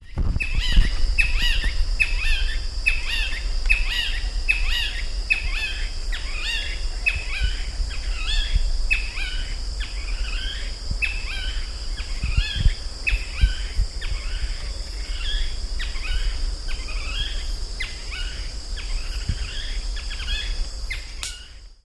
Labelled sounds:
Cinnamon-banded Kingfisher (Todiramphus australasia)
- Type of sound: call
- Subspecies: australasia
- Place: Sumba - forest patch km 51, Indonesia
- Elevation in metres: 650
- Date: 2016-04-22 17:00